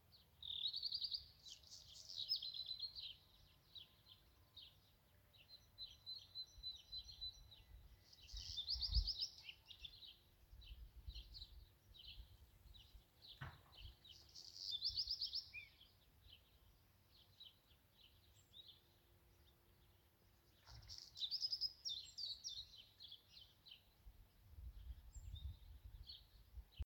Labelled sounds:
Common Redstart (Phoenicurus phoenicurus)